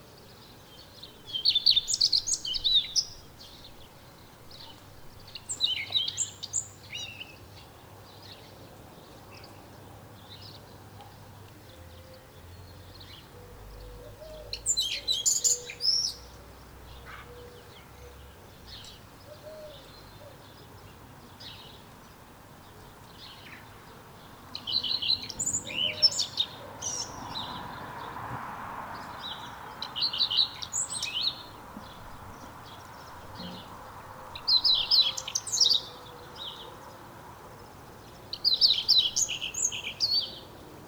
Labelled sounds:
Common Redstart (Phoenicurus phoenicurus)
- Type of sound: song